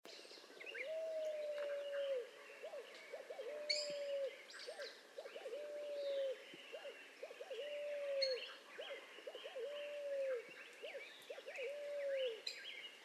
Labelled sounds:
Red-billed Pigeon (Patagioenas flavirostris)
- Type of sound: song
- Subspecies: restricta
- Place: Cañón Cieneguilla, Alamos, Sonora, MX, Mexico
- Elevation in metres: 400
- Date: 2018-07-22 05:51
- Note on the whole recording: chorus of multiple birds, not seen in the canopy of tall TDF; interval altered at 3:32; interesting excited interaction variation after 1:57 and 4:03